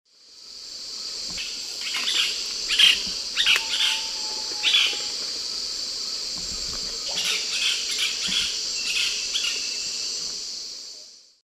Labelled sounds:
Scaly-breasted Woodpecker (Celeus grammicus)
- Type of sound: call, calls
- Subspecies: verreauxii
- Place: Orellana: 'Yuturi Lodge', s-bank Río Napo, Ecuador
- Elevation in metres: 220